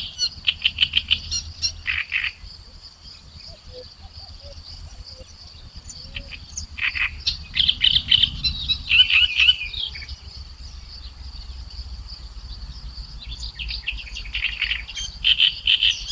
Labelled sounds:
Great Reed Warbler (Acrocephalus arundinaceus)
- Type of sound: song